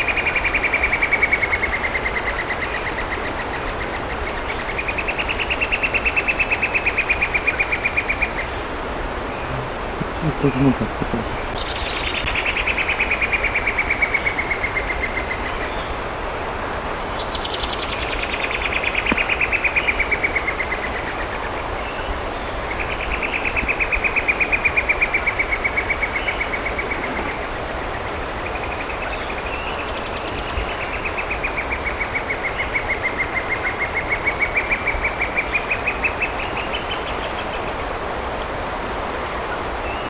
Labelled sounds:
Black-banded Woodcreeper (Dendrocolaptes picumnus)
- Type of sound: song